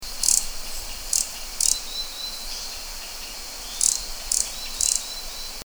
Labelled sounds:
Glittering-throated Emerald (Chionomesa fimbriata)
- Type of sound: song
- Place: Areia, Paraíba, Brazil
- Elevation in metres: 550
- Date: 2014-09-26 09:30